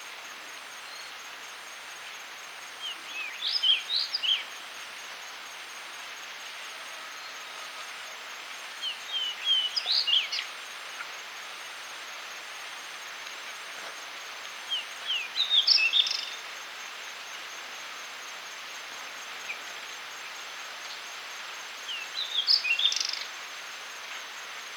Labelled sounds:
Pied Bush Chat (Saxicola caprata)